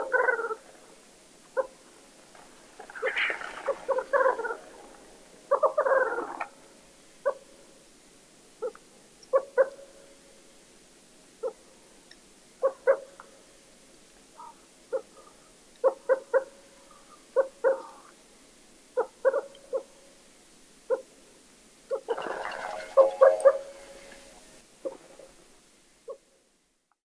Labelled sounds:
Black Grouse (Lyrurus tetrix)
- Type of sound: call